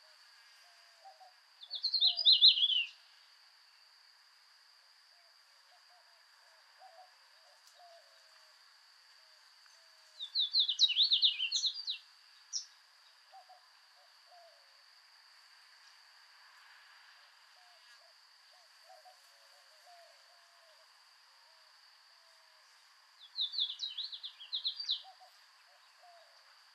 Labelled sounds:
Mangrove Warbler (Setophaga petechia)